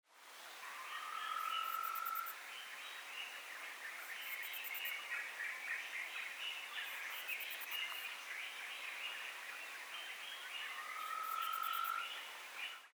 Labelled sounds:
Grauer's Warbler (Graueria vittata)
- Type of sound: song
- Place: Mubwindi trail, Ruhija, Bwindi Impenetrable Forest, Uganda
- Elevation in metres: 2200
- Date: 2015-02-27 07:10